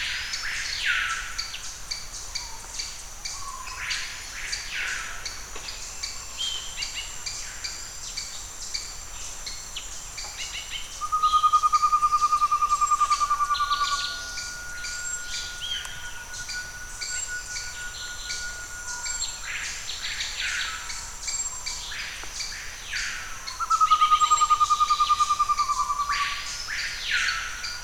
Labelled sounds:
Amazonian Pygmy Owl (Glaucidium hardyi)
- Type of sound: song